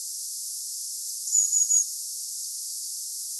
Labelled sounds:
Long-tailed Tit (Aegithalos caudatus)
- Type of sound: call
- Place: Augsburg, Bavarian Swabia, Bavaria, Germany
- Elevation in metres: 500
- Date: 2015-11-25 09:30